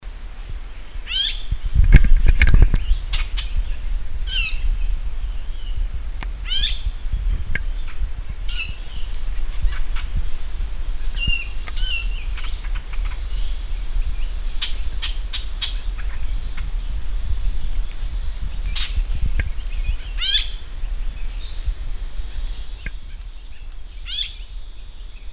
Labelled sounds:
Olive Bulbul (Iole viridescens)
- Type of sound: call
- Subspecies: cinnamomeoventris
- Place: Kaeng Krachan National Park, Tambon Huai Mae Priang, Amphoe Kaeng Krachan, Chang Wat Phetchaburi, Thailand
- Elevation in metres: 950
- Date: 2012-06-13 16:30